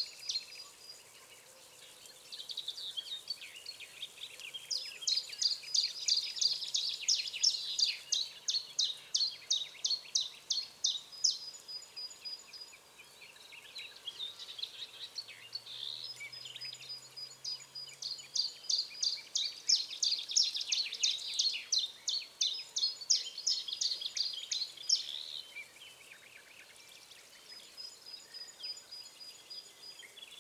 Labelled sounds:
Common Chiffchaff (Phylloscopus collybita)
- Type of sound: song